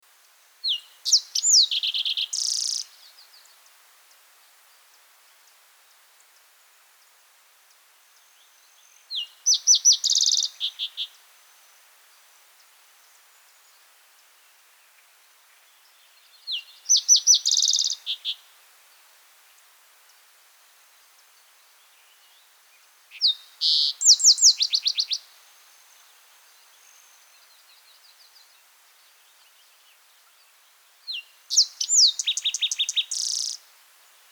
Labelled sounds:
Green-tailed Towhee (Pipilo chlorurus)
- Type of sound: song
- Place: Rocky Mountain National Park (near Estes Park), Larimer County, Colorado, United States
- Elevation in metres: 2900
- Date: 2014-06-07 06:20
- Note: An adult Green-tailed Towhee singing from atop a tall pine. Note how some song phrases are repeated, but not also the variety of song phrases